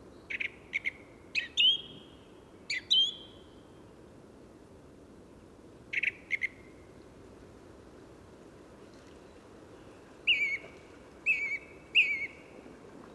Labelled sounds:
Song Thrush (Turdus philomelos)
- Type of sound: song